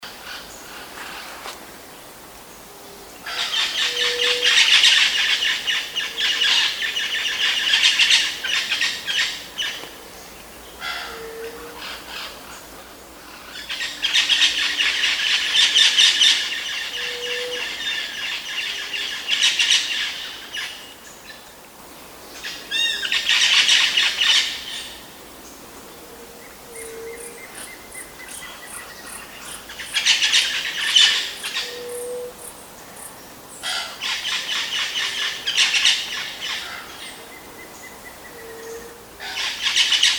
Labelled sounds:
Scaly-headed Parrot (Pionus maximiliani)
- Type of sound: song
- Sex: female, male
- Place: Aparecida, São Paulo, Brazil
- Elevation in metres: 700
- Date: 2016-09-05 10:06